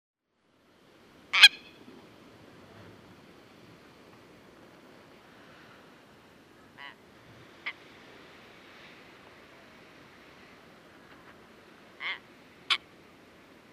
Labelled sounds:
Red-tailed Tropicbird (Phaethon rubricauda)
- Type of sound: call
- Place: Nosy Ve, Toliara, Madagascar
- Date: 2012-10-18 10:00